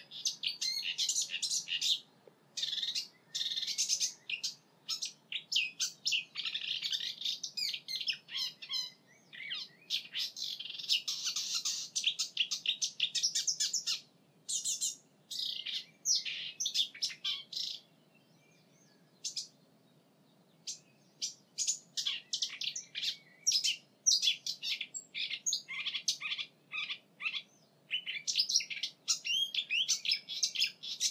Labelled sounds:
Marsh Warbler (Acrocephalus palustris)
- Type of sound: song